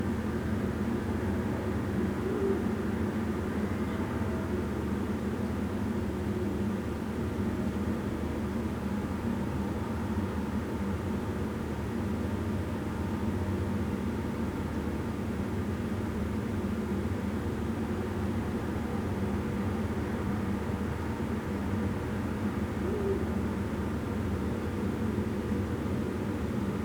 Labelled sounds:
Eurasian Eagle-Owl (Bubo bubo)
- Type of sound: song
- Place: Castelnau-le-Lez, Hérault, Occitanie, France
- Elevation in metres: 40
- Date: 2020-10-27 00:06